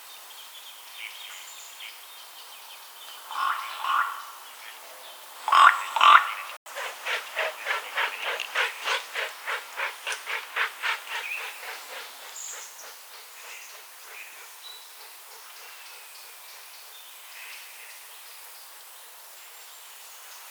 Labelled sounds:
Northern Raven (Corvus corax)
- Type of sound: flight call, wing beats
- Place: Zellsee Süd, Weilheim-Schongau (near Wessobrunn), Oberbayern, Bayern, Germany
- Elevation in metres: 600
- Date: 2022-08-30 09:41